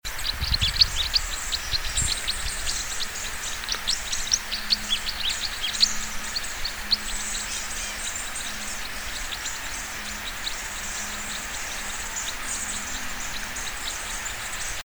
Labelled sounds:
Red Crossbill (Loxia curvirostra)
- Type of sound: call, song
- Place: Rocky Point Bird Observatory, Metchosin, Vancouver Island, BC, Canada
- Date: 2012-07-31 09:31